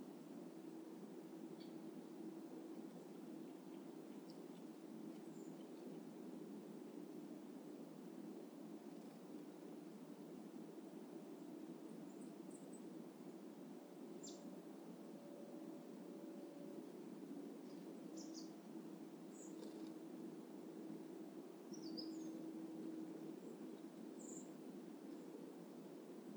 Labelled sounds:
Redwing (Turdus iliacus)
- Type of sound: call